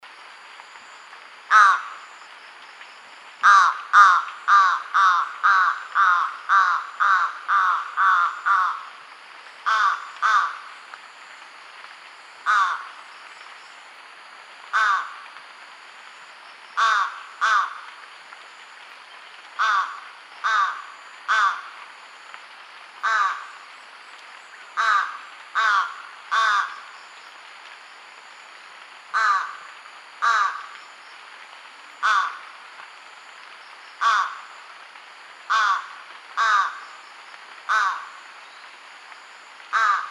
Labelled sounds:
Slender-billed Crow (Corvus enca)
- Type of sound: flight call
- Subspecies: compilator
- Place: Teupah Selatan, Kabupaten Simeulue, Aceh, Indonesia
- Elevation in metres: 60
- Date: 2019-09-01 06:53